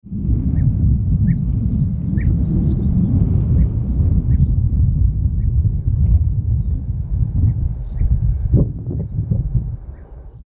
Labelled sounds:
European Bee-eater (Merops apiaster)
- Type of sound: flight call
- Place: Kultuk, Slyudyansky District, Irkutsk Oblast, Russian Federation
- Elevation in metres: 460
- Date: 2023-06-05 06:30